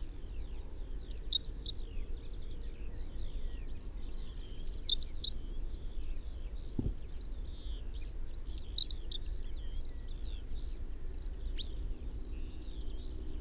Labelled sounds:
Western Yellow Wagtail (Motacilla flava)